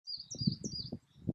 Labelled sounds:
Coal Tit (Periparus ater)
- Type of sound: song
- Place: Malesco, Provincia del Verbano-Cusio-Ossola, Piemonte, Italy
- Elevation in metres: 950
- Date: 2017-06-01 12:00